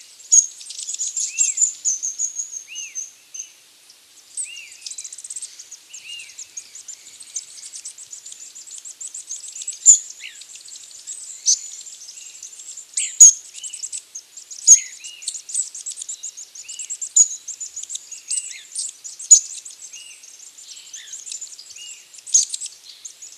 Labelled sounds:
Thorn-tailed Rayadito (Aphrastura spinicauda)
- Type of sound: call